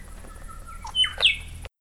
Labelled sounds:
Grey Shrikethrush (Colluricincla harmonica)
- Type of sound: call
- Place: Ansons Bay, Tasmania, Australia
- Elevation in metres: 30
- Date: 2016-11-30 08:00